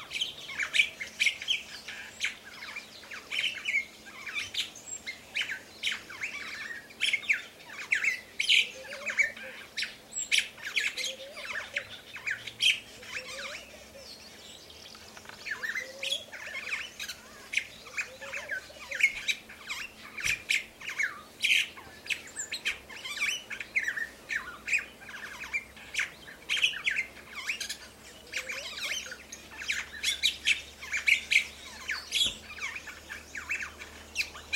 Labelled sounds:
Cape Starling (Lamprotornis nitens)
- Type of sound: song